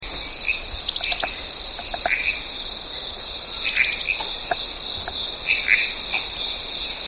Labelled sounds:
Bukidnon Woodcock (Scolopax bukidnonensis)
- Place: Mount Kitanglad, Mindanao, Philippines
- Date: 2009-05-02 18:05